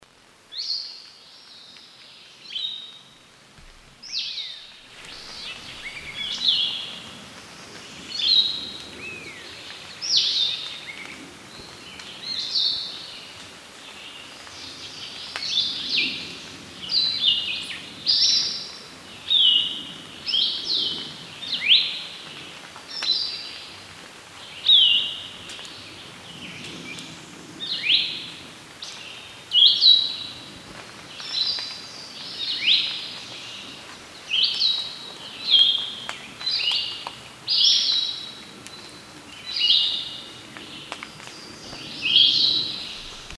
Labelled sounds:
Blue-headed Vireo (Vireo solitarius)
- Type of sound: song
- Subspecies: alticola
- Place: Schoolhouse Gap Trail, Great Smoky Mountains National Park, Tennessee, United States
- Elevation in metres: 500
- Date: 2012-05-23
- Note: two birds singing in the canopy